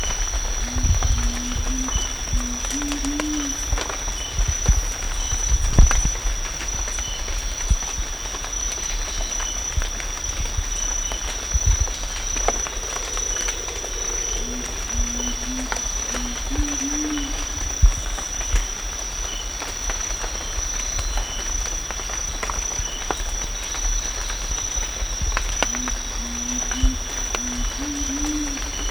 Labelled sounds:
Nocturnal Curassow (Nothocrax urumutum)
- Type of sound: song
- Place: Reserva Natural La Isla Escondida, Orito, Putumayo, Colombia
- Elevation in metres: 850
- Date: 2019-01-04 05:25